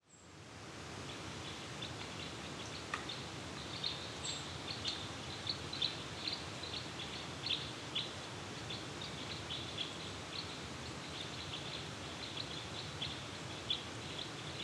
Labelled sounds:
Red Crossbill (Loxia curvirostra)
- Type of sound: flight call
- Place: Forsbacka, Vindeln Municipality, Västerbottens län, Sweden
- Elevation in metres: 220
- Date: 2023-08-15 12:30